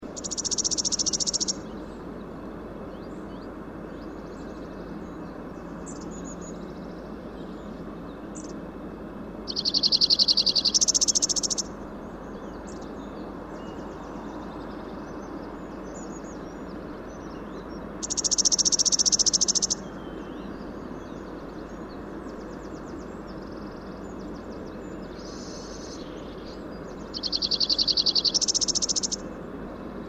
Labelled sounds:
Cirl Bunting (Emberiza cirlus)
- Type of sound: song
- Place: Torrent de Masquefa, Spain
- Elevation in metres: 180
- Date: 2015-04-12 08:03
- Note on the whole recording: Some strophes show two kind of units